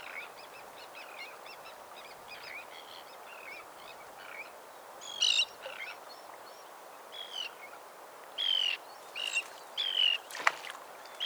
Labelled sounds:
Sandwich Tern (Thalasseus sandvicensis)
- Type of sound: flight call